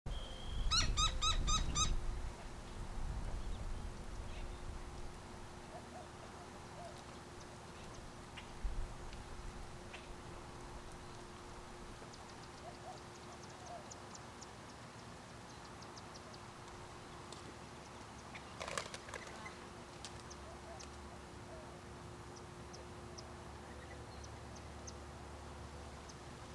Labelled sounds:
Gila Woodpecker (Melanerpes uropygialis)
- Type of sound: call, song
- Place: Veterans Oasis Park (near Chandler), Maricopa County, Arizona, United States
- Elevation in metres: 380
- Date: 2019-07-17 17:45